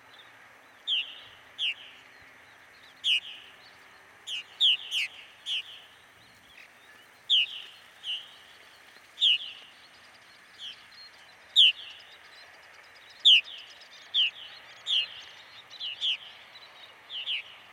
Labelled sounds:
Purple Martin (Progne subis)
- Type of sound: flight call